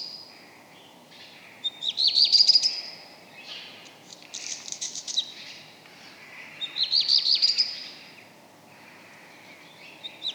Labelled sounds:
Black Redstart (Phoenicurus ochruros)
- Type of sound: song